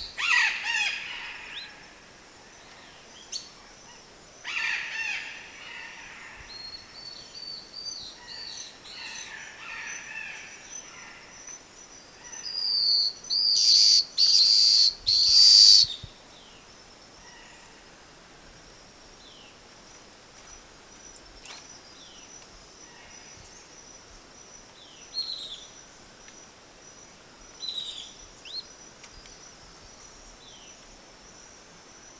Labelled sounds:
Scaled Antbird (Drymophila squamata)